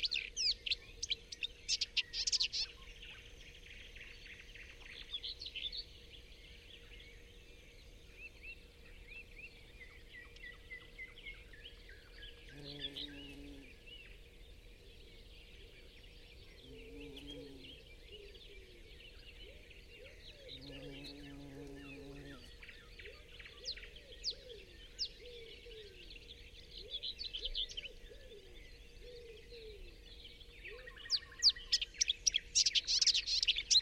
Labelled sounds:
Marsh Warbler (Acrocephalus palustris)
- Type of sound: song